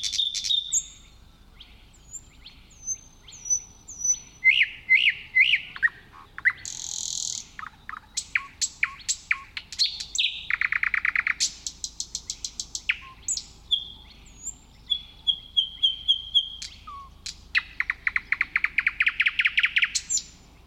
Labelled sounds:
Thrush Nightingale (Luscinia luscinia)
- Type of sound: song